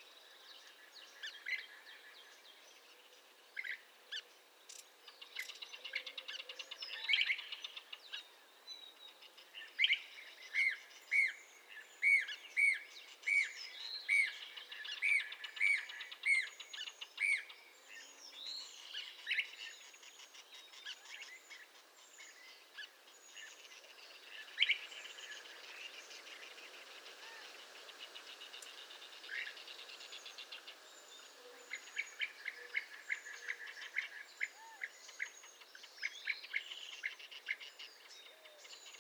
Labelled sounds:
Brown-crested Flycatcher (Myiarchus tyrannulus)